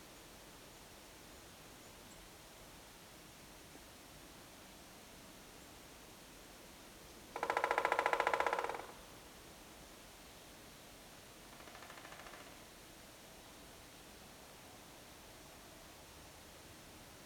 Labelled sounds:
Eurasian Three-toed Woodpecker (Picoides tridactylus)
- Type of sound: drumming